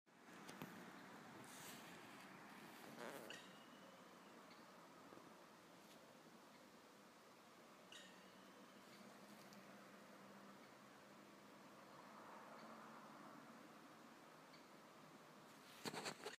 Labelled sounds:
Black Woodpecker (Dryocopus martius)
- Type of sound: call
- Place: Saint-Senoux, Ille-et-Vilaine, Bretagne, France
- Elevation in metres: 80
- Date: 2015-12-26 12:30
- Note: it's the call we can hear just after the kind of "fart" (it wasn't a fart!), and at sec 8. The bird seemed to be on the ground. Is that another great spotted woodpecker? the birds seemed to "exchange" calls. thanks